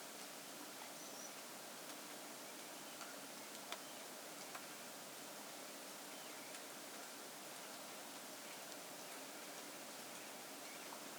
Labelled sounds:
Common Sandpiper (Actitis hypoleucos)
- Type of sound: call, flight call, nocturnal flight call
- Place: Knott End-on-Sea, Fylde, Lancashire, England, United Kingdom
- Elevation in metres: 0
- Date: 2020-08-12 03:58